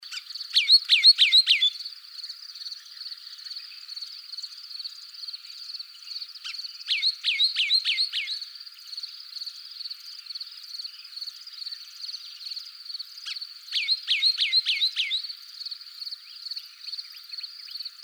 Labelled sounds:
Canyon Towhee (Melozone fusca)
- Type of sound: song
- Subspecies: mesoleuca
- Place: Portal, Arizona, United States
- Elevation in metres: 1400
- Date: 2012-07-25 05:09
- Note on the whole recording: countersinging; song at dawn